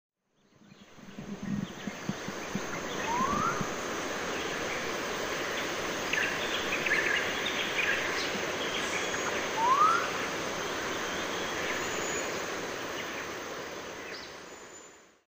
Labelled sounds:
Mao (Gymnomyza samoensis)
- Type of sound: call
- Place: Upolu, Vaisigano Valley, Afiamalu area, Western Samoa
- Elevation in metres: 700
- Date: 2012-07-18 07:47
- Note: Bird calling in higher strata of secondary forest. Equipment used: Telinga pro7 Stereo Dat Mic, Sound Devices 702